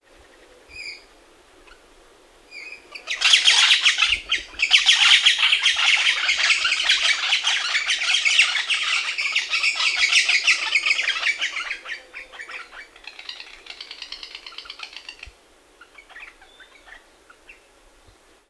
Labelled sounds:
Crimson Rosella (Platycercus elegans)
- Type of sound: call
- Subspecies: elegans
- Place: O'Reilly's Rainforest Retreat, Lamington National Park, Queensland, Australia
- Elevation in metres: 900
- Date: 2017-01-10 10:00